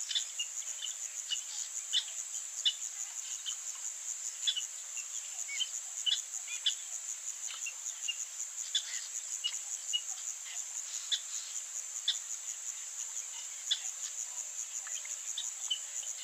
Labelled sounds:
Water Rail (Rallus aquaticus)
- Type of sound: call